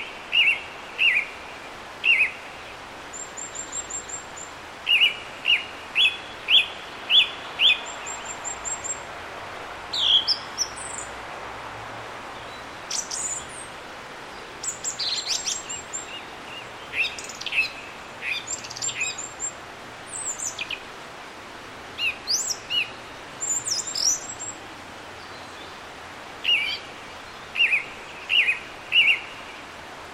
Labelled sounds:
Song Thrush (Turdus philomelos)
- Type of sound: song